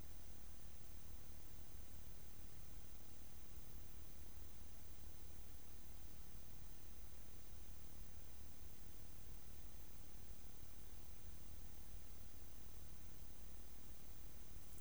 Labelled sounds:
Zapatero's Saddle Bush-cricket (Albarracinia zapaterii)
- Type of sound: calling song
- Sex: male
- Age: adult
- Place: Teruel, above Villaroya de los Pinares, Spain
- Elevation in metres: 1300
- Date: 1980-10-10
- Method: studio recording
- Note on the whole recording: Filename: edza8016_125.wav; light: position-detection lamp; tape no.: R80-8